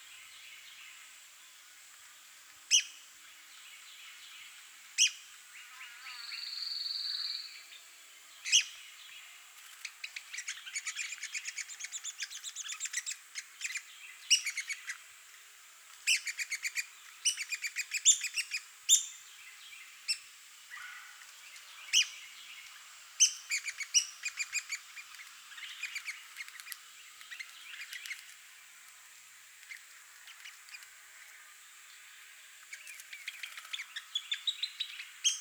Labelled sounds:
Red-cockaded Woodpecker (Leuconotopicus borealis)